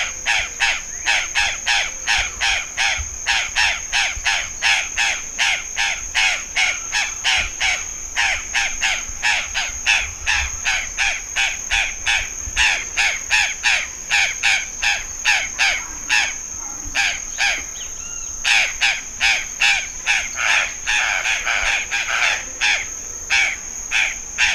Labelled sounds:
Purplish Jay (Cyanocorax cyanomelas)
- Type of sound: song